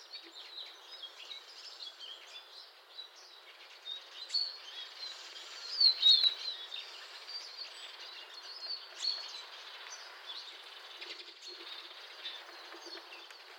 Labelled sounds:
Eurasian Siskin (Spinus spinus)